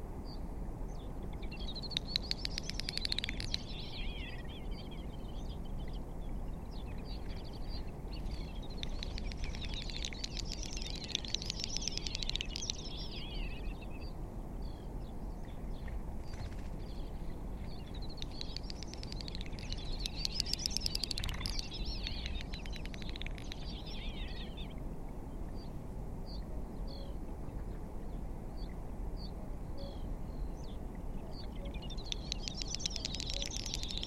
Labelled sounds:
Great Snipe (Gallinago media)